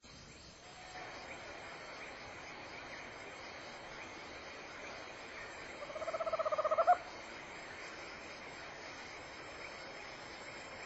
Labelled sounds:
Tropical Screech Owl (Megascops choliba)
- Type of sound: call, song
- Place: Hotel Flora y Fauna, Buena Vista, Ichilo, Departamento de Santa Cruz, Bolivia
- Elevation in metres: 380
- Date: 1998-10-09 18:30